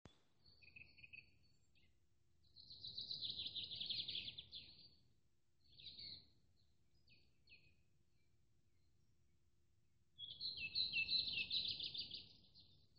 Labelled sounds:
Common Chaffinch (Fringilla coelebs)
- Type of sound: song
- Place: Görlitz (near Gablenz), Dresden, Saxony, Germany
- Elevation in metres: 140
- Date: 2015-04-05 10:30
- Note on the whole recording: Habitat:Forest